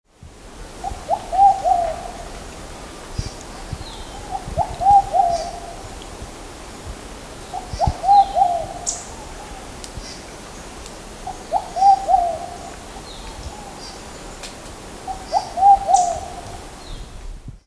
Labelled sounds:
Ruddy Pigeon (Patagioenas subvinacea)
- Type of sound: song
- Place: Reserva Natural La Riviera, Palestina, Huila, Colombia
- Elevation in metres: 2100
- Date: 2015-12-26 08:30